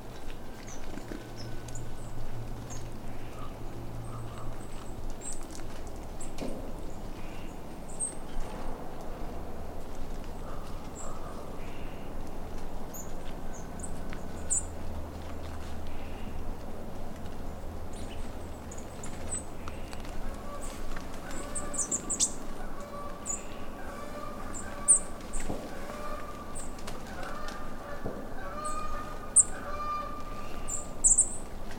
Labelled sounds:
Chestnut-backed Chickadee (Poecile rufescens)
- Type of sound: call